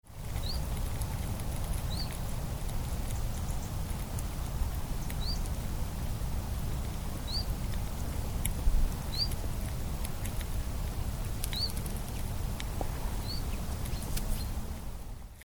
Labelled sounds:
Common Chiffchaff (Phylloscopus collybita)
- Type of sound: call
- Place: Cornelly, Péron, Ain, France
- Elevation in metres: 460
- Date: 2012-10-30 12:00
- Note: Probable "Eastern-type" Chiffchaff, but call not entirely monosyllabic and ascending with slight inflection, rather than flat - frequency higher than usual Chiffchaffs (plumage: very grey overall, brown-grey above, white below, greenish edges to primaries/secondaries, dark bill & legs). Note (April 2014): Accepted as tristis by regional RC (CHR)